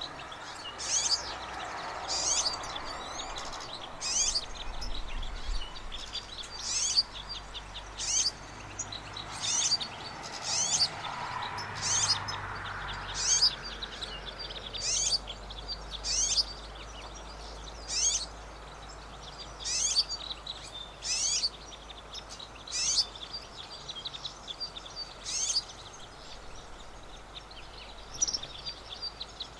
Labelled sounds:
European Serin (Serinus serinus)
- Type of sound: call